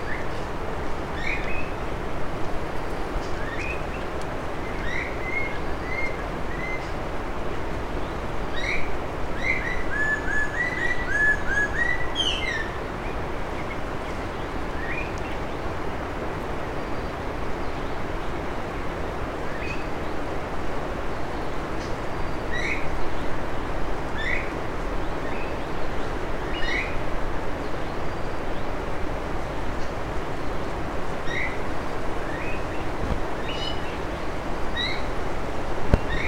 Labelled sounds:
Lesser Necklaced Laughingthrush (Garrulax monileger)
- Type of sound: song